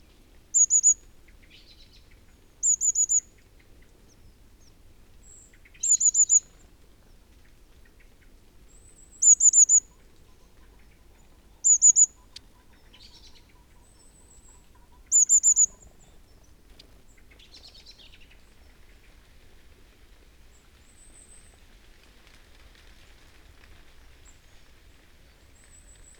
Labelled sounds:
Long-tailed Tit (Aegithalos caudatus)
- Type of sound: call
- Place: Ryedale District (near West Lutton), North Yorkshire, England, United Kingdom
- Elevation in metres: 100
- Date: 2015-11-03 08:24
- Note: Long-tailed tit calls ... not filtered ... parabolic